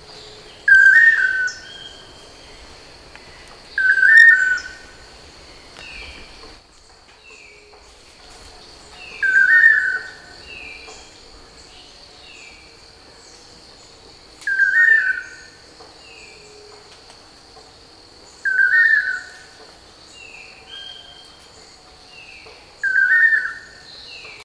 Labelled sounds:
Long-tailed Manakin (Chiroxiphia linearis)